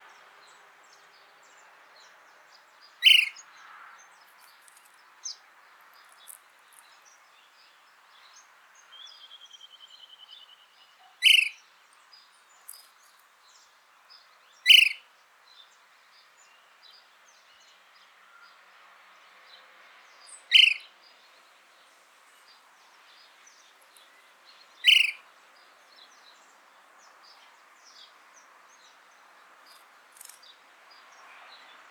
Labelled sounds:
Short-crested Flycatcher (Myiarchus ferox)
- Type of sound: call
- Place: Brotas, Brotas, São Paulo, Brazil
- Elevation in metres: 650
- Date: 2018-10-13 11:30